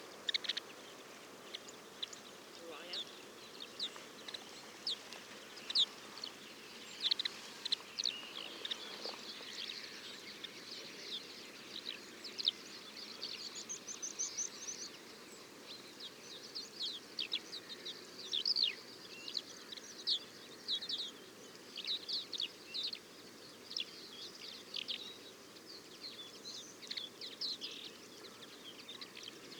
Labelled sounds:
Lapland Longspur (Calcarius lapponicus)
- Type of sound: call, flight call
- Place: Baie d'Authie, France
- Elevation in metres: 0
- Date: 2020-10-18 07:30